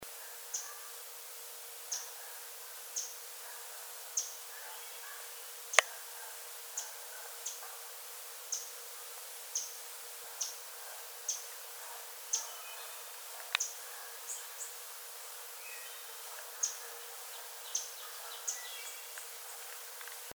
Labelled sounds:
Worm-eating Warbler (Helmitheros vermivorum)
- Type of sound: call
- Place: United States Hackettstown, Warren, New Jersey, United States
- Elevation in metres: 170
- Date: 1992-06-25